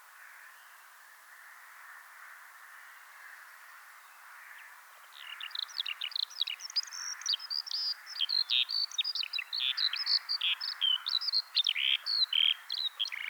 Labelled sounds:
Eurasian Skylark (Alauda arvensis)